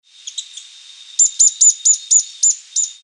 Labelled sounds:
White-crested Tyrannulet (Serpophaga subcristata)
- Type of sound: song
- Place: Estancia El Remanso, Mercedes, Corrientes, Argentina